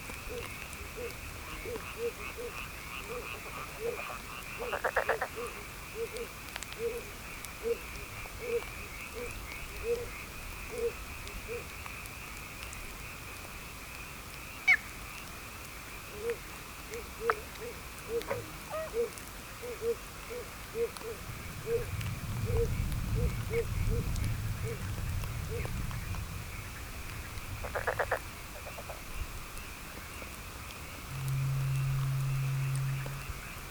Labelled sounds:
Von Schrenck's Bittern (Ixobrychus eurhythmus)
- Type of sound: song